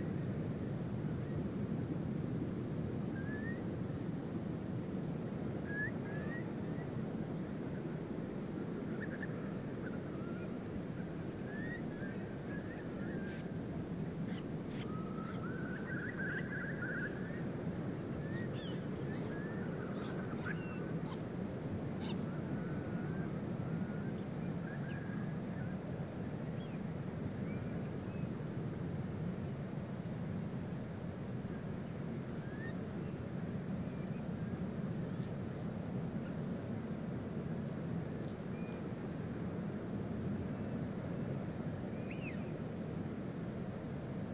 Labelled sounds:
Redwing (Turdus iliacus)
- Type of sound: nocturnal flight call